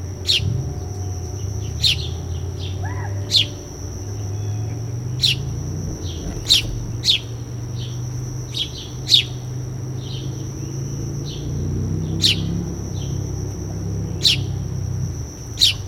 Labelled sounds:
House Sparrow (Passer domesticus)